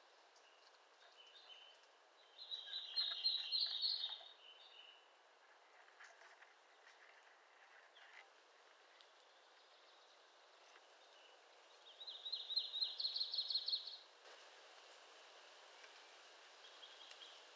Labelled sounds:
Mountain Trogon (Trogon mexicanus)